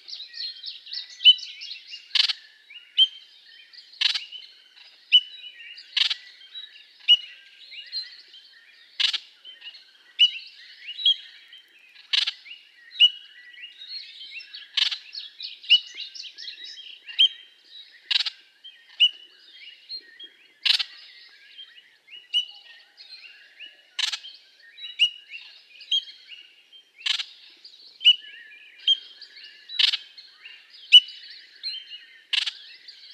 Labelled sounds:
Streak-backed Oriole (Icterus pustulatus)
- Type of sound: dawn song